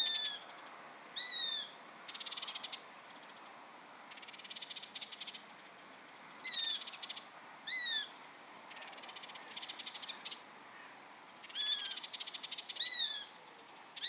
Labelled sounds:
Eurasian Sparrowhawk (Accipiter nisus)
- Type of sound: begging call